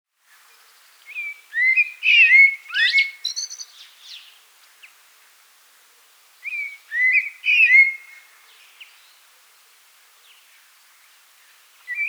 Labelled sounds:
Common Blackbird (Turdus merula)
- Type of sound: song
- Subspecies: mauritanicus
- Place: Oukaimeden, Morocco
- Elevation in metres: 2600
- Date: 2014-03-14 7:00